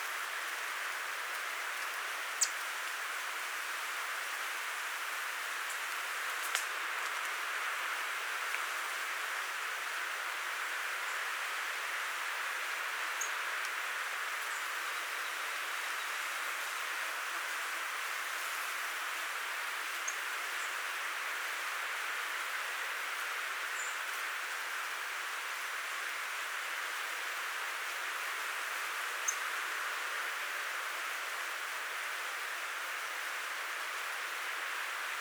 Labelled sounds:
Tennessee Warbler (Leiothlypis peregrina)